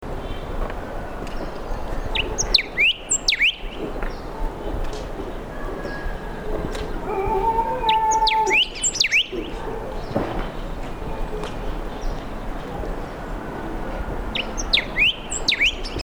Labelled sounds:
Golden-billed Saltator (Saltator aurantiirostris)
- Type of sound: song
- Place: Cusco city, Peru
- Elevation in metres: 3300
- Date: 2011-11-10 09:30